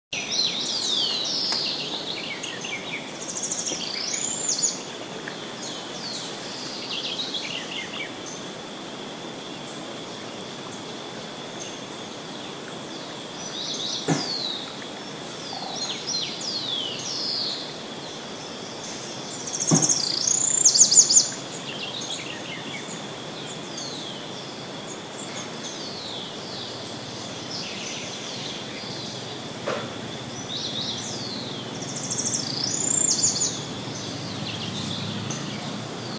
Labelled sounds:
Tropical Parula (Setophaga pitiayumi)
- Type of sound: song
- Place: SFF Otún Quimbaya--Lodge, Colombia
- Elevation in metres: 1900
- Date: 2017-08-07 14:48